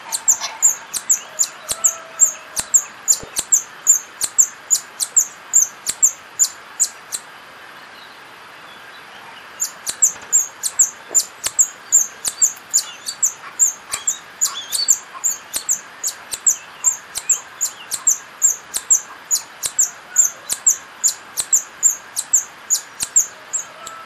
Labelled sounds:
Planalto Hermit (Phaethornis pretrei)
- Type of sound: song
- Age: adult
- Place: Botumirim, Minas Gerais, Brazil
- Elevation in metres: 950
- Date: 2020-01-13 5:43